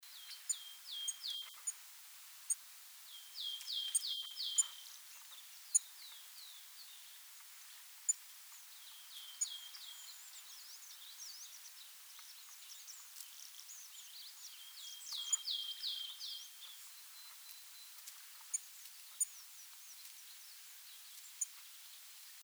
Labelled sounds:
Grey-headed Chickadee (Poecile cinctus)
- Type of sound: call
- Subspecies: cinctus
- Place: Erdene, Ulaanbaatar (approx location), Mongolia
- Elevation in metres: 2000
- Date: 2019-05-21 09:52
- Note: Feeding on pine nuts picked up off the ground, calling quietly